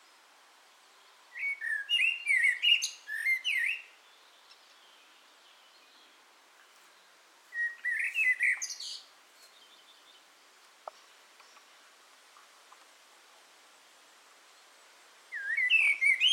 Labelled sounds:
Common Blackbird (Turdus merula)
- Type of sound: song